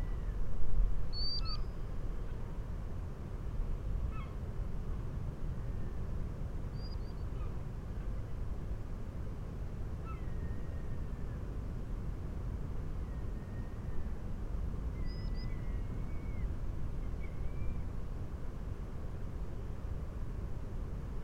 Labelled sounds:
Common Sandpiper (Actitis hypoleucos)
- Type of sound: nocturnal flight call